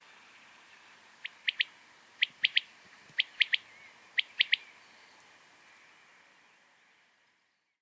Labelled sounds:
Common Quail (Coturnix coturnix)
- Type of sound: song
- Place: Rhoon, Netherlands
- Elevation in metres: 0
- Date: 2012-05-28 7:00